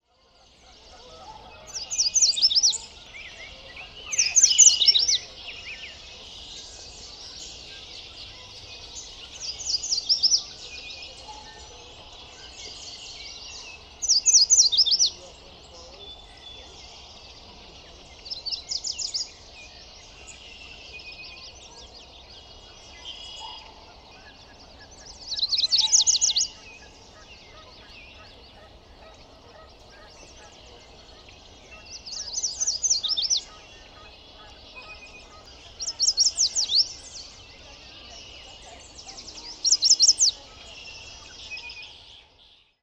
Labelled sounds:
American Yellow Warbler (Setophaga aestiva)
- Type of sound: song
- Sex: male
- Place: Maumee Bay State Park, Lucas County, Ohio, United States
- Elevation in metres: 180
- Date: 2023-05-11 07:00